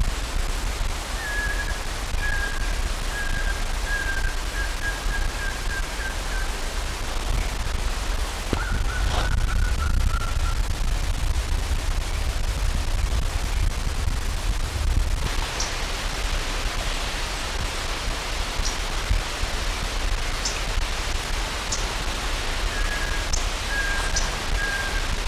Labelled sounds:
Andean Pygmy Owl (Glaucidium jardinii)